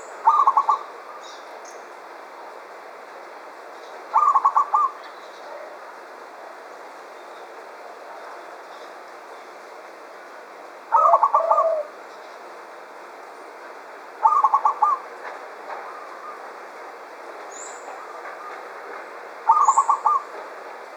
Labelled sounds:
Zebra Dove (Geopelia striata)
- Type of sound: song